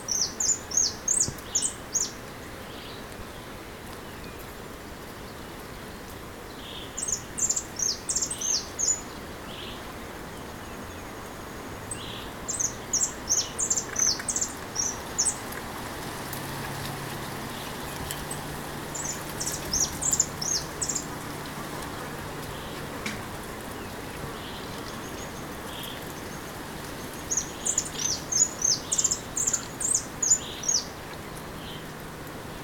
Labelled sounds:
Saffron Finch (Sicalis flaveola)
- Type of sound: song